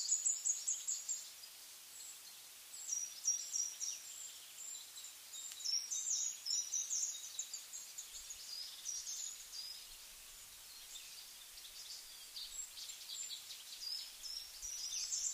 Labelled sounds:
Short-toed Treecreeper (Certhia brachydactyla)